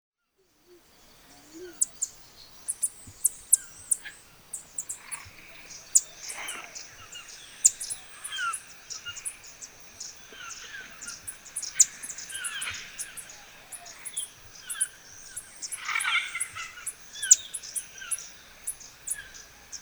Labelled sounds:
Spotted Tanager (Ixothraupis punctata)
- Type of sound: Call
- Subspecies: zamorae
- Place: Wildsumaco, 5km NW Guagua Sumaco, Napo, Ecuador
- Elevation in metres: 1450
- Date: 2011-02-17 6:30
- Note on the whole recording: A group foraging in a small bush near the road